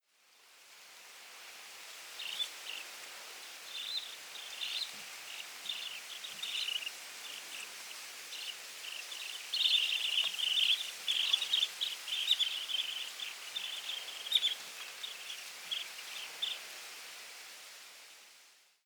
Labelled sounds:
Curlew Sandpiper (Calidris ferruginea)
- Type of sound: call, flight call
- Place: Sentina Natural Regional Reserve, San Benedetto del Tronto, AP, Italy
- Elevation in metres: 0
- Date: 2017-07-27 14:30
- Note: A flock of ten birds with a Tringa glareola mixed in, feeding in shallow water